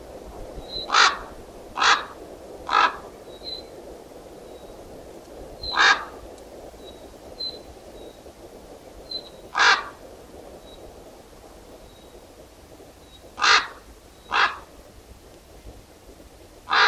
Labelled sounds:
Northern Raven (Corvus corax)
- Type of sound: call